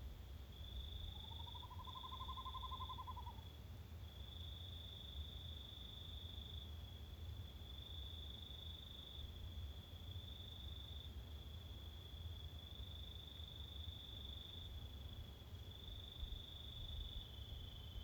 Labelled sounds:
Santa Marta Screech Owl (Megascops gilesi)
- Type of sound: feet song